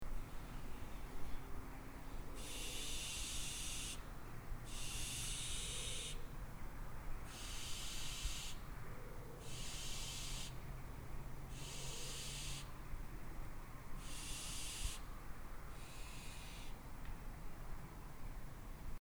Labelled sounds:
Western Barn Owl (Tyto alba)
- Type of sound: begging call
- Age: juvenile
- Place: Great Britain (near North Luffenham), Rutland, England, United Kingdom
- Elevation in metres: 90
- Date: 2021-07-19 21:30
- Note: Calls from birds which had just emerged from nest site in building